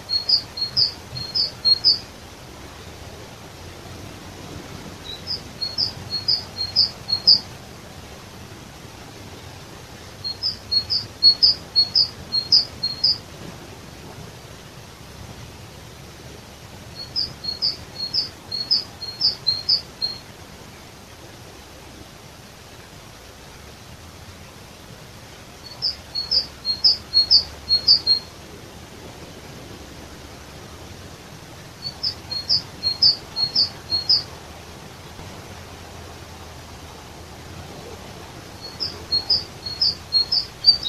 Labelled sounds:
Great Tit (Parus major)
- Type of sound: song